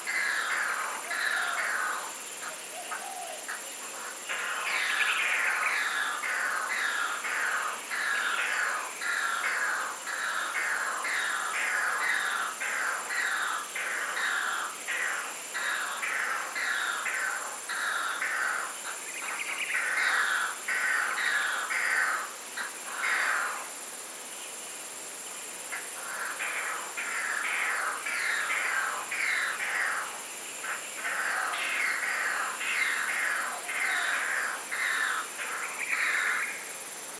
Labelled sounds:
Plain Bush-hen (Amaurornis olivacea)
- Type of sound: song